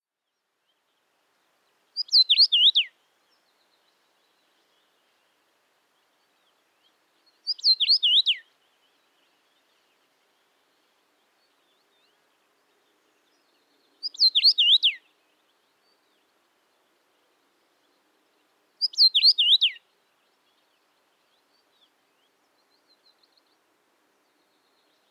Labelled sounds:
Common Rosefinch (Carpodacus erythrinus)
- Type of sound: song
- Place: Rõude, Lääne-Nigula Parish, Lääne maakond, Estonia
- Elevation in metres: 10
- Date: 2021-06-03 19:00